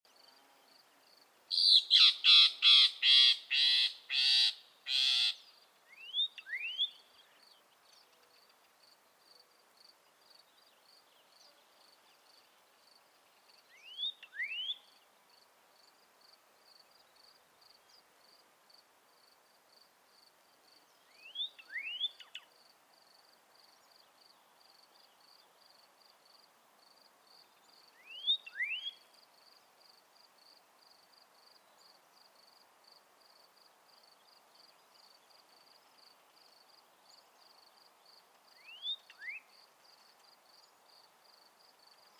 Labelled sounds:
Loggerhead Shrike (Lanius ludovicianus)
- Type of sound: call
- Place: San Simon Cienega, Cochise County, Arizona, United States
- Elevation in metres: 1100
- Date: 2008-08-06